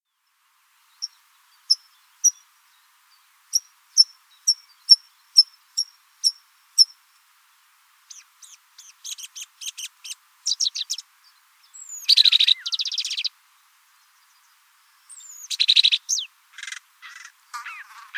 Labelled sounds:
Red-backed Shrike (Lanius collurio)
- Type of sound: song
- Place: Filsberg, Hachelbich, Thueringen, Germany
- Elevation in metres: 310
- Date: 2009-05-23
- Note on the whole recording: in open grassland with some thorn shrubs